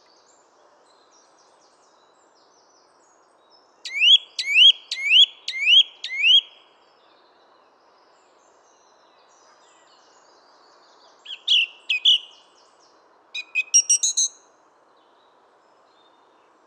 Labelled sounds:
Song Thrush (Turdus philomelos)
- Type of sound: song